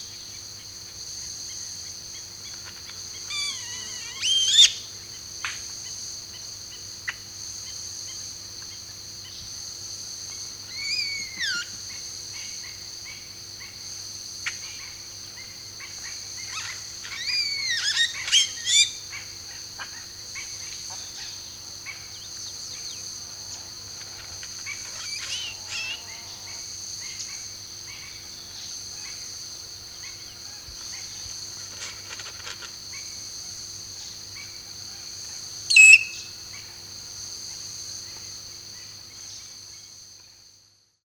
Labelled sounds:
Great-tailed Grackle (Quiscalus mexicanus)
- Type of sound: calls